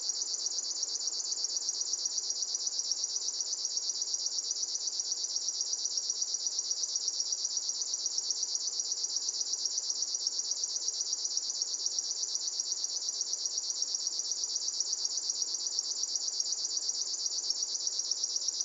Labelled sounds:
River Warbler (Locustella fluviatilis)
- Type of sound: song